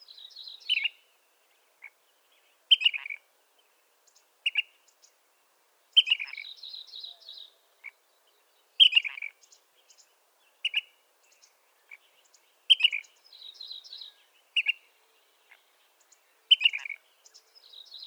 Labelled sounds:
Ash-throated Flycatcher (Myiarchus cinerascens)
- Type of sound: dawn song